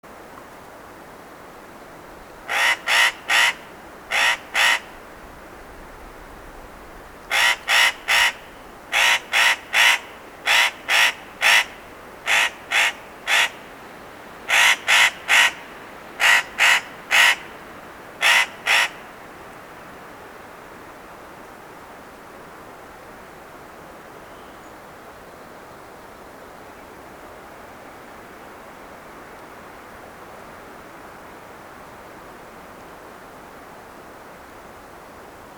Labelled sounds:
Spotted Nutcracker (Nucifraga caryocatactes)
- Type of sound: alarm call, call
- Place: Momskiy Natsional'nyy Ulus, Sakha Republic, Russian Federation
- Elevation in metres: 420
- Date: 2021-06-17 07:30